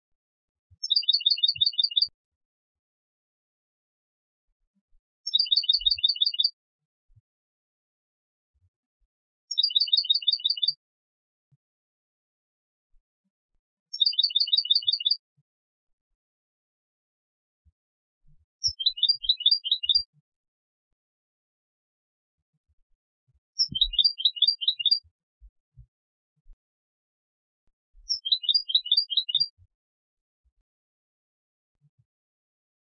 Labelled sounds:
European Goldfinch (Carduelis carduelis)
- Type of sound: song
- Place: İstanbul - Sarıyer - Emirgan İstinye, Turkey
- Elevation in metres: 80
- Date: 2017-03-07 11:00